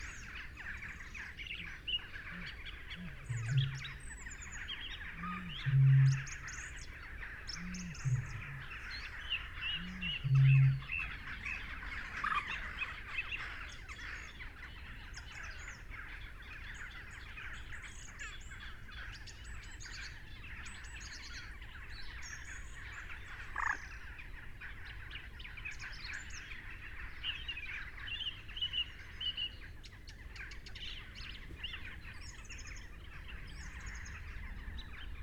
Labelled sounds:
Eurasian Bittern (Botaurus stellaris)
- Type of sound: song
- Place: Mendip District (near Westhay), Somerset, England, United Kingdom
- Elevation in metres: 0
- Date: 2017-05-12 21:05
- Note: Bittern song ... not filtered ... parabolic ... background noise